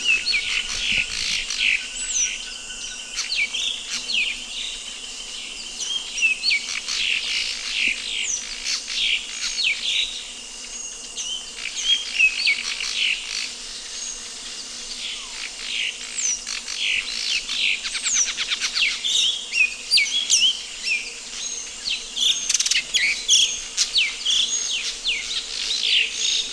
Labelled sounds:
Fraser's Forest Flycatcher (Fraseria ocreata)
- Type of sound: song
- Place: Bobiri Butterfly Reserve, Ghana
- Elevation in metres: 220
- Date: 2018-02-12 09:00